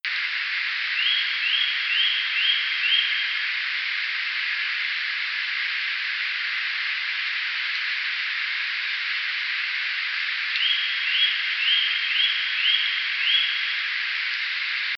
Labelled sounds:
Eurasian Nuthatch (Sitta europaea)
- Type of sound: call
- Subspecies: asiatica
- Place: Baikal Ringing Station, Tankhoy, Irkutsk, Russian Federation
- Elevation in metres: 440
- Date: 2018-06-09 15:45